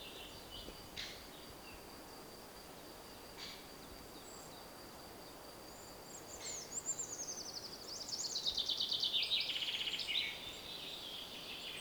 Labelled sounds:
Common Chaffinch (Fringilla coelebs)
- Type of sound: song